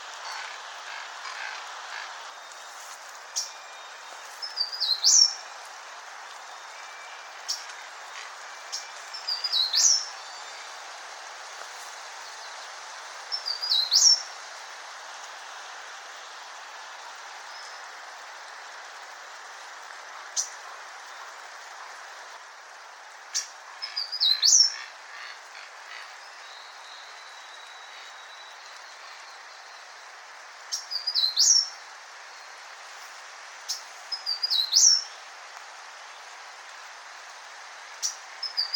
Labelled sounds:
Isthmian Wren (Cantorchilus elutus)
- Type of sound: song